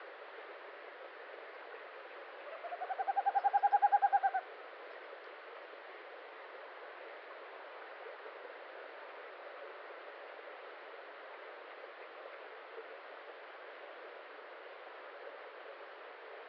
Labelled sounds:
'Santa Marta' Screech-Owl (Megascops sp)
- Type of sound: song
- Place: Cebolletas, Sierra Nevada de Santa Marta, Ciénaga, Magdalena, Colombia
- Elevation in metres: 2500
- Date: 2016-12-16 19:00